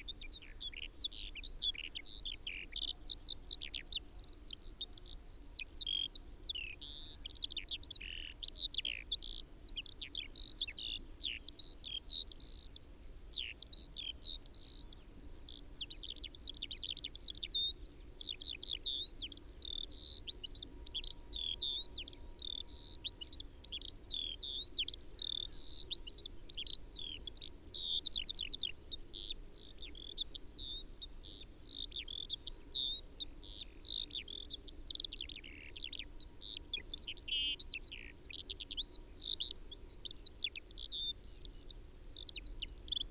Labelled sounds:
Eurasian Skylark (Alauda arvensis)
- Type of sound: song